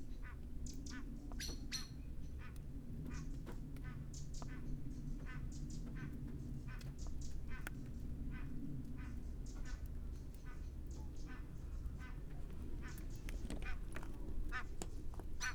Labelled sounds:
Common Blackbird (Turdus merula)